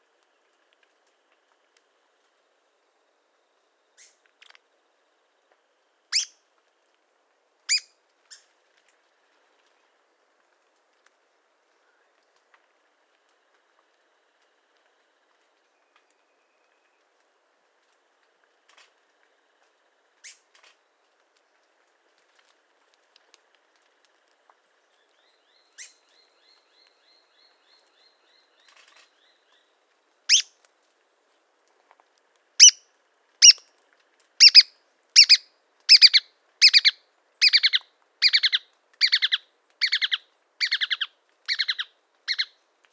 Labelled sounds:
Trilling Tapaculo (Scytalopus parvirostris)
- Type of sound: call